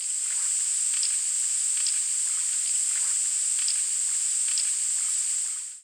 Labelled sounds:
Cinderella Waxbill (Glaucestrilda thomensis)
- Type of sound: call
- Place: Kunene Region, Namibia
- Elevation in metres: 750
- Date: 2018-11-05 12:00